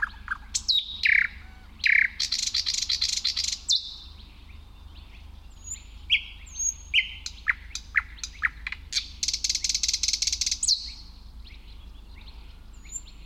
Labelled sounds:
Thrush Nightingale (Luscinia luscinia)
- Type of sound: song